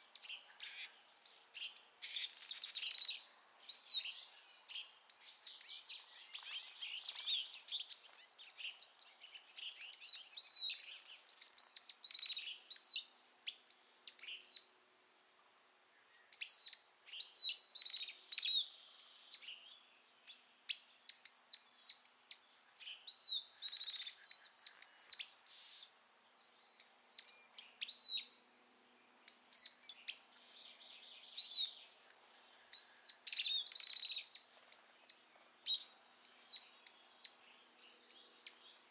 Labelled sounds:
Northern Beardless Tyrannulet (Camptostoma imberbe)